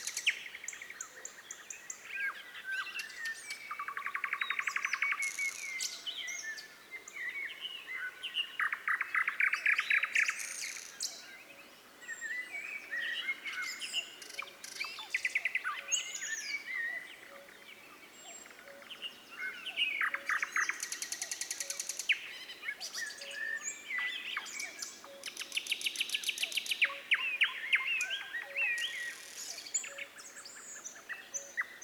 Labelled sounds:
Thrush Nightingale (Luscinia luscinia)
- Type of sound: song